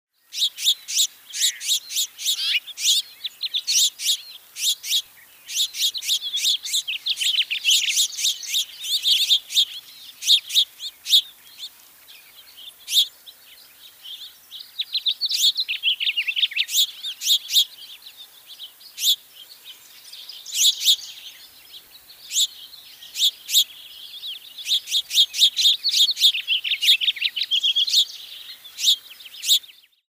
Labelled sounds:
House Finch (Haemorhous mexicanus)
- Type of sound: begging call, song
- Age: adult, juvenile
- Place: Proctor Valley Rd, San Diego County, California, United States
- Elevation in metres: 170
- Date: 2020-04-24 08:04
- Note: four House Finches present on wire, a juvenile is begging and some song from male also